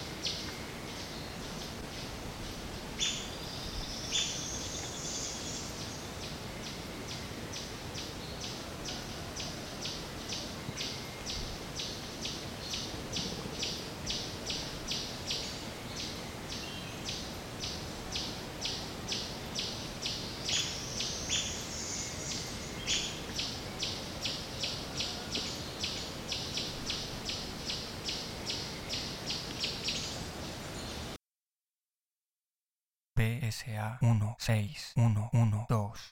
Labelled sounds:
Sparkling Violetear (Colibri coruscans)
- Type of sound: call